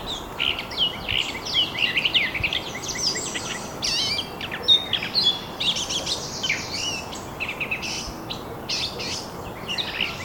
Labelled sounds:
Grey Catbird (Dumetella carolinensis)
- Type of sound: song